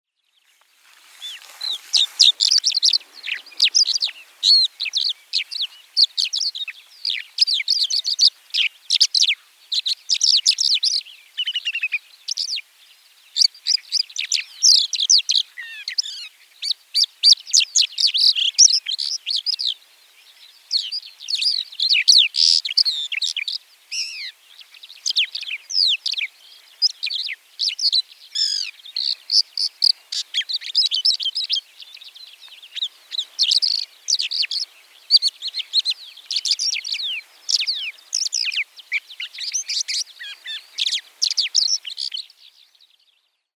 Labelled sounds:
White-winged Lark (Alauda leucoptera)
- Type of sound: song
- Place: Korgalzhyn region, Akmola, Kazakhstan
- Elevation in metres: 320
- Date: 2013-06-05 07:00
- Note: Song while perched